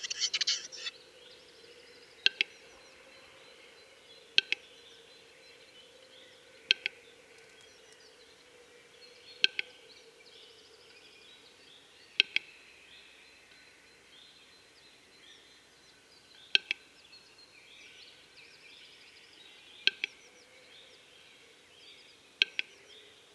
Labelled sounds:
Western Capercaillie (Tetrao urogallus)
- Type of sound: song